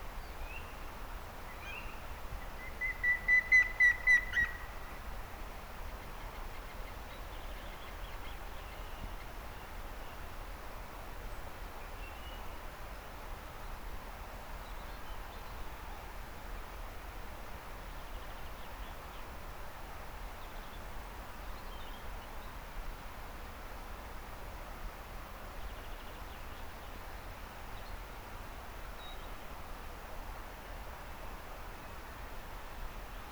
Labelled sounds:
Grey-headed Woodpecker (Picus canus)
- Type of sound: song
- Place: Falun Municipality, Dalarna County, Sweden
- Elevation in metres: 240
- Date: 2023-04-16 07:00